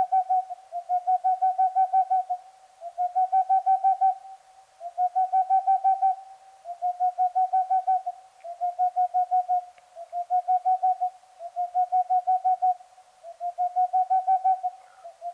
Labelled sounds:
Boreal Owl (Aegolius funereus)
- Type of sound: song